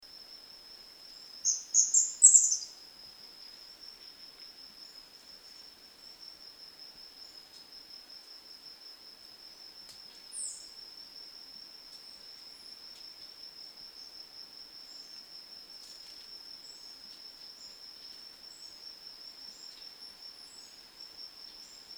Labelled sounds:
Roraiman Flycatcher (Myiophobus roraimae)
- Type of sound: song
- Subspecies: rufipennis
- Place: Tepui Trail, Cabañas Yankuam, Zamora-Chinchipe, Ecuador
- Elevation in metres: 1800
- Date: 2013-01-29 17:40